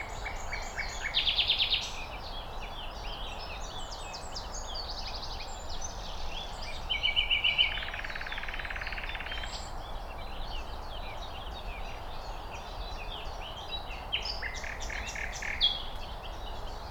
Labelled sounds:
Common Nightingale (Luscinia megarhynchos)
- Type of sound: song